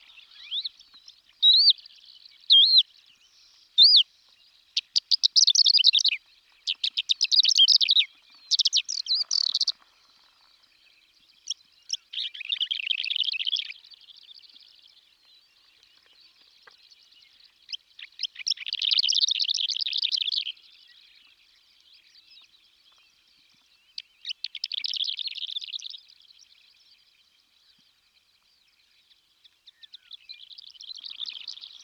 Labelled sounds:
Mediterranean Short-toed Lark (Alaudala rufescens)
- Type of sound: song
- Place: Campo de Belchite (near Codo), Zaragoza, Aragon, Spain
- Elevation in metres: 260
- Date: 2022-05-18 06:00